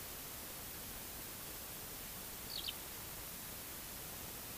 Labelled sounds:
Eurasian Skylark (Alauda arvensis)
- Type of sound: call, flight call, nocturnal flight call
- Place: Buckton, East Riding of Yorkshire, England, United Kingdom
- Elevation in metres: 90
- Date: 2022-03-06 23:15